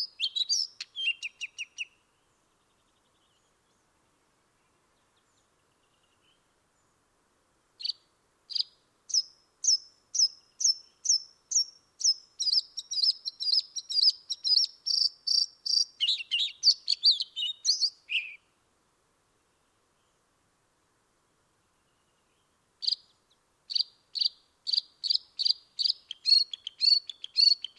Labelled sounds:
Bluethroat (Luscinia svecica)
- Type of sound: song